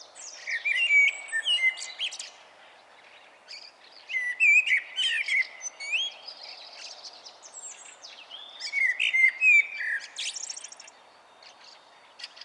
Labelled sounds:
Common Blackbird (Turdus merula)
- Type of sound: song